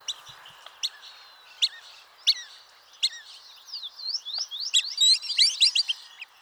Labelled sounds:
Black-bellied Whistling Duck (Dendrocygna autumnalis)
- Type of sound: flight call
- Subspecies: fulgens
- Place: Güendulain, Rojas de Cuauhtémoc, Oaxaca, Mexico
- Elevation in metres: 1600
- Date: 2023-07-17 07:49